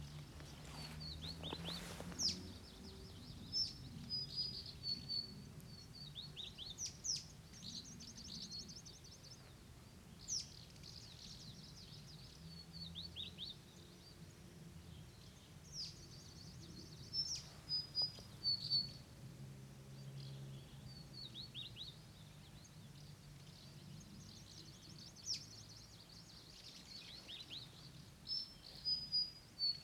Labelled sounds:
Chestnut-crowned Bush Warbler (Cettia major)
- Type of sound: song
- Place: Balang Shan, Wolong, Sichuan, China
- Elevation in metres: 3600
- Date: 2022-06-15 07:13